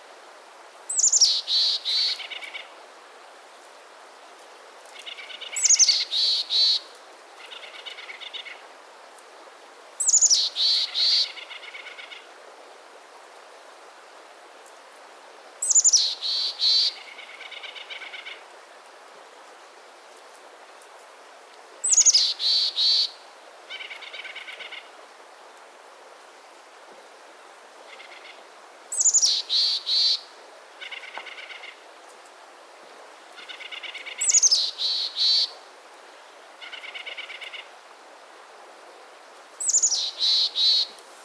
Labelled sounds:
Mountain Chickadee (Poecile gambeli)
- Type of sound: song
- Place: Teanaway Community Forest, Kittitas County, Washington, United States
- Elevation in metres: 700
- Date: 2020-12-13 14:11